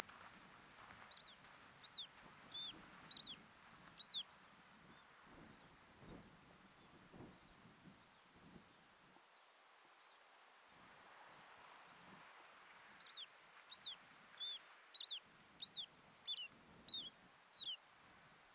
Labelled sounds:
White-bridled Finch (Melanodera melanodera)
- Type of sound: song
- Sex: male
- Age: adult
- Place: Cape Pembroke, East Falkland, United Kingdom
- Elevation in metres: 10
- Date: 2020-12-01 11:30